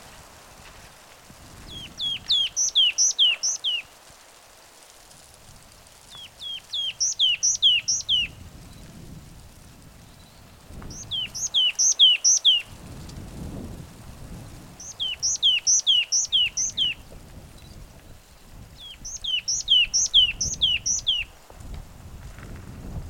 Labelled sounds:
White-naped Tit (Machlolophus nuchalis)
- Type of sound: song